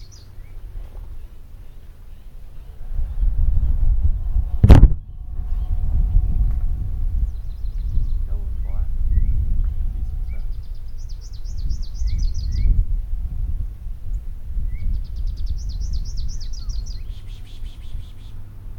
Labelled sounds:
Rufous-capped Warbler (Basileuterus rufifrons)
- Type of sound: song